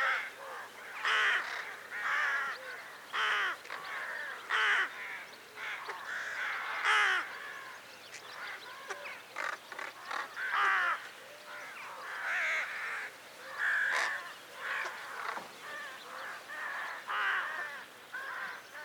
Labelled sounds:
Rook (Corvus frugilegus)